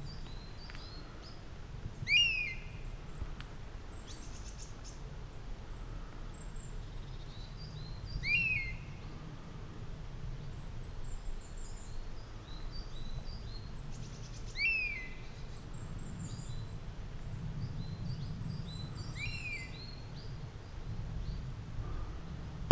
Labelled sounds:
European Honey Buzzard (Pernis apivorus)
- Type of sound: call